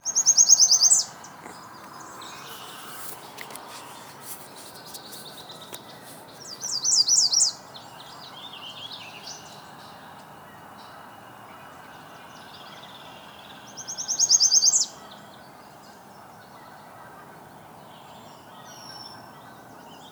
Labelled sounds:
American Redstart (Setophaga ruticilla)
- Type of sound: song
- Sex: male
- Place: Ottawa, Ottawa Division, Ontario, Canada
- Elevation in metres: 60
- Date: 2019-06-01 06:30
- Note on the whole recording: Recording high-pass filtered (250 Hz, 12db/Octave) and amplified to a peak volume of -3dB